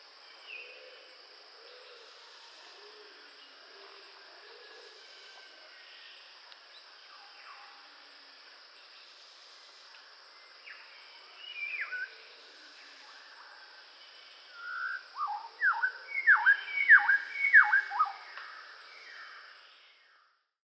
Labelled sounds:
Andaman Shama (Copsychus albiventris)
- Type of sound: song